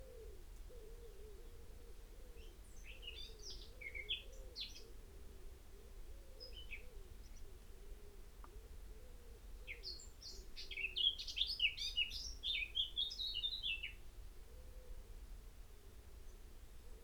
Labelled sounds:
Eurasian Blackcap (Sylvia atricapilla)
- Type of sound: song
- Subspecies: atricapilla
- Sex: male
- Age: adult
- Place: Ryedale District (near West Heslerton), North Yorkshire, England, United Kingdom
- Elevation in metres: 130
- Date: 2021-07-09 06:49